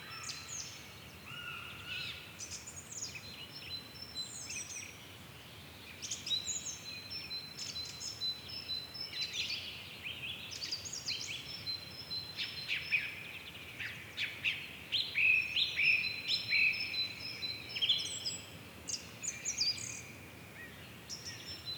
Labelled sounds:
Song Thrush (Turdus philomelos)
- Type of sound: song